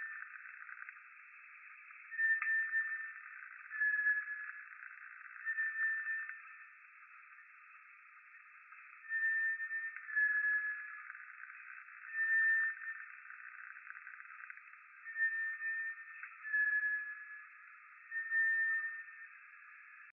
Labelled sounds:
Cinereous Tinamou (Crypturellus cinereus)